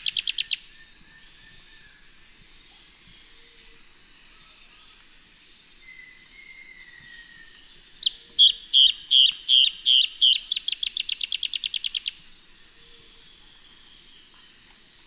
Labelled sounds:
Striated Antbird (Drymophila devillei)
- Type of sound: song